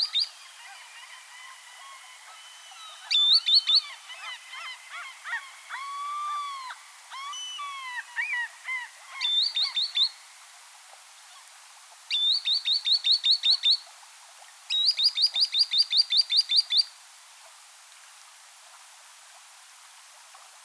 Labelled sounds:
Green Sandpiper (Tringa ochropus)
- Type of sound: call